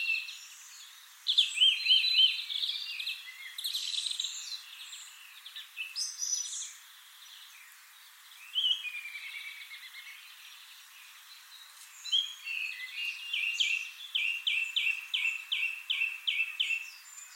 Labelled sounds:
Song Thrush (Turdus philomelos)